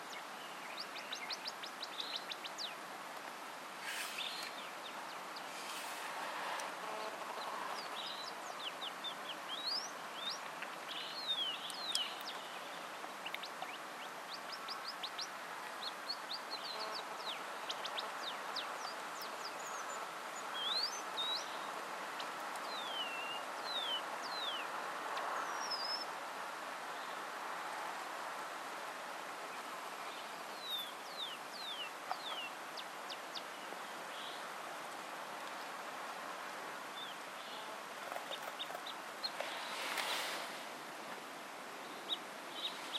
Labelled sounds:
Striped Pipit (Anthus lineiventris)
- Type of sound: song
- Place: Port Alfred, Western District, Eastern Cape, South Africa
- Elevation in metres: 20
- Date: 2017-05-06 12:30